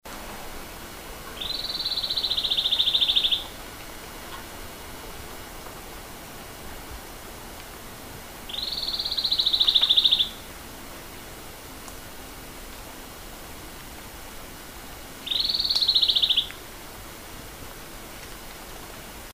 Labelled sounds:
White-winged Robin (Peneothello sigillata)
- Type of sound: song?
- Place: near Kumul Lodge, Enga province, Papua New Guinea
- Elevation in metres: 2600
- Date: 2009-07-08 13:00